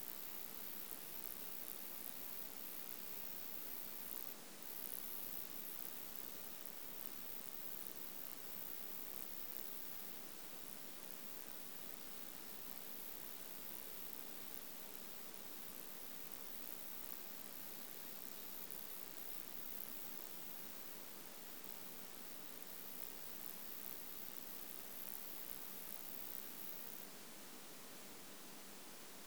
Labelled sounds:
Prenj Meadow Bush-cricket (Metrioptera prenjica)
- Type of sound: calling song